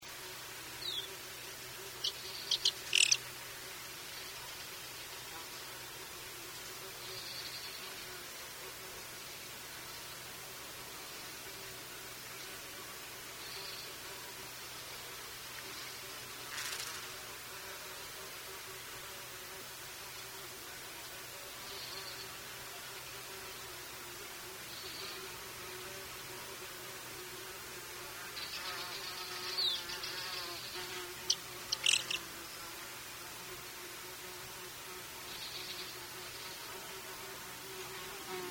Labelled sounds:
Eurasian Crag Martin (Ptyonoprogne rupestris)
- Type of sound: flight call
- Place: Margalef, El Priorat, Catalunya, Spain
- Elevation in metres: 600
- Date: 2018-08-05 19:00
- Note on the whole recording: Two individuals flying near a cave where probably they had nested. Very silent only utter very quiet calls in flight: a pure descending whistle (0:29, 1:14) and a combination of notes a little bit more complex (0:01, 0:31)